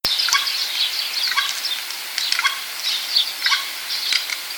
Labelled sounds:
Hooded Crow (Corvus cornix)
- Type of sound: call
- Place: Gedser village - unspecified, Denmark
- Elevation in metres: 8
- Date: 2016-04-21